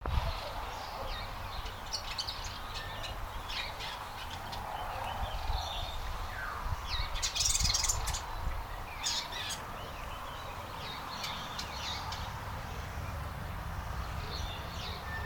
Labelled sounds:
Dusky Sunbird (Cinnyris fuscus)
- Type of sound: call
- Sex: female
- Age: adult
- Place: Fleurdal, Bloemfontein, Free State, South Africa
- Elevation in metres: 1400
- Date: 2022-01-06 18:30